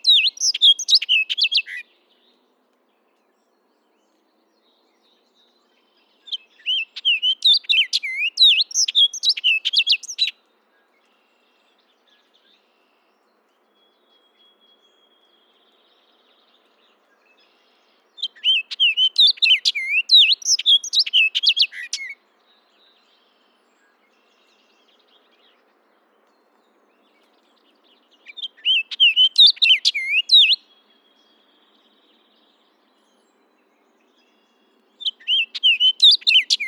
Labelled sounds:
Orchard Oriole (Icterus spurius)
- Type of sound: song